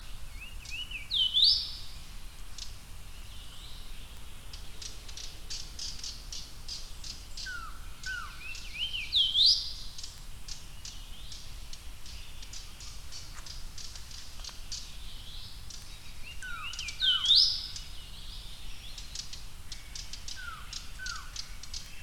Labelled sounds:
Golden-crowned Warbler (Basileuterus culicivorus)
- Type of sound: song
- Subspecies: culicivorus
- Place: Lagos de Montebello, Chiapas, Mexico
- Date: 2003-04-12 07:45
- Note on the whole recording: ID certainty 100%. (Archiv. tape 164 side B track 24 seq. A)